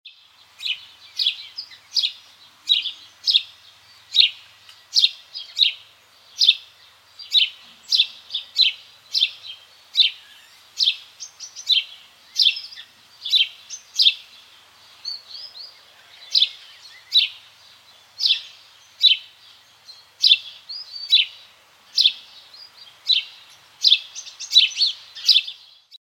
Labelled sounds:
House Sparrow (Passer domesticus)
- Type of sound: call
- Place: Camping Zonnewende Ouddorp (near Ouddorp), Goeree-Overflakkee, Zuid-Holland, Netherlands
- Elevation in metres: 0
- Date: 2019-08-01 08:00